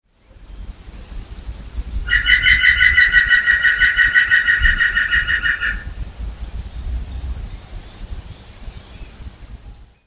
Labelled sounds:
European Green Woodpecker (Picus viridis)
- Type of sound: call
- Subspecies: karelini
- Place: Borovata gora, Strelcha, Pazardzhik Province, Bulgaria
- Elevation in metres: 480
- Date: 2015-03-02 12:42